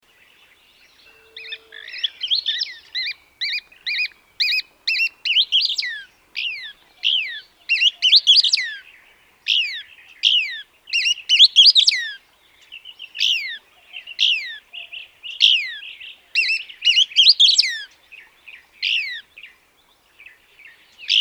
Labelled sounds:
Couch's Kingbird (Tyrannus couchii)
- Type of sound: song
- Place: Rio Grande Village, Big Bend National Park, Brewster Co., Texas, United States
- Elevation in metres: 550
- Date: 2012-04-15 07:10